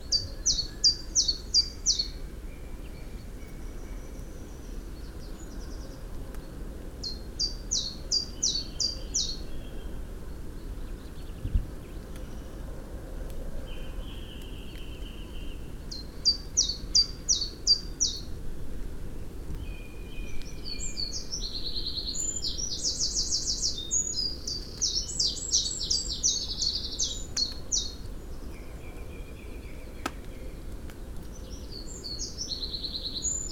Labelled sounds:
Common Chiffchaff (Phylloscopus collybita)
- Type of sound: song